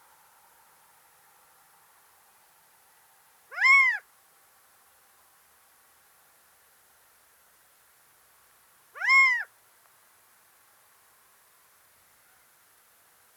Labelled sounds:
Gambel's Quail (Callipepla gambelii)
- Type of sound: song